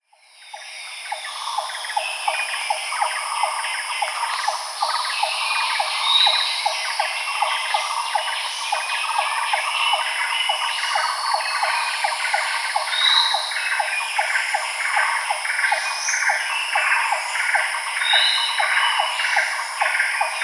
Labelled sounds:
Red-throated Barbet (Psilopogon mystacophanos)
- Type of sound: song
- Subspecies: mystacophanos
- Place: Endau Rompin National Park, Malaysia
- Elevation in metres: 80
- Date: 2018-06-25 10:30